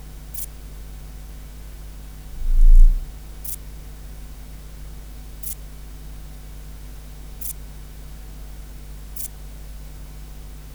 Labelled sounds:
Maquis Bush-cricket (Rhacocleis silvestrii)
- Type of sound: calling song